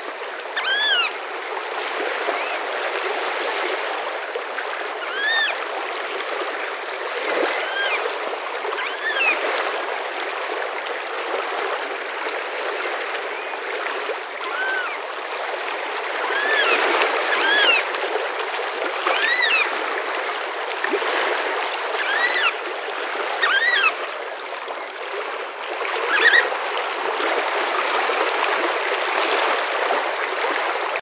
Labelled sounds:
Variable Oystercatcher (Haematopus unicolor)
- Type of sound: call